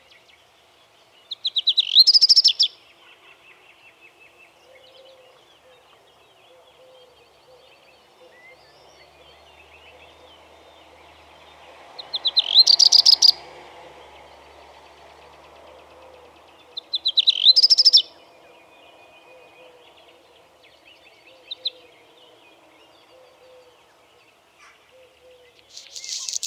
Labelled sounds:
Black Redstart (Phoenicurus ochruros)
- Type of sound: song